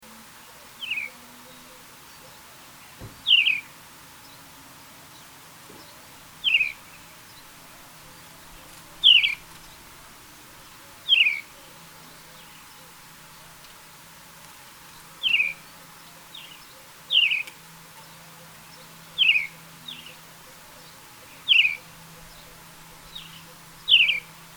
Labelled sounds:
Blackstart (Oenanthe melanura)
- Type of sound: song
- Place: Mudayy, Dhofar Governorate, Oman
- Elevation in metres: 550
- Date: 2015-02-27 10:00
- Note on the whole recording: A bird sitting in a bush in a playground just next to a pool